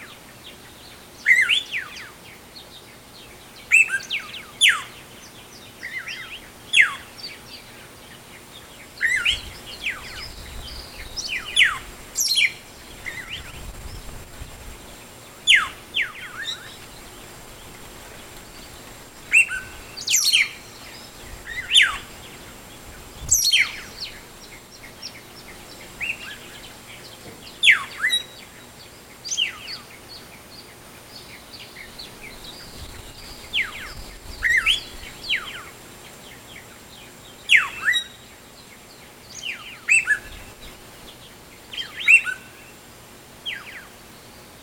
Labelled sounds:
Pearly-eyed Thrasher (Margarops fuscatus)
- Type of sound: song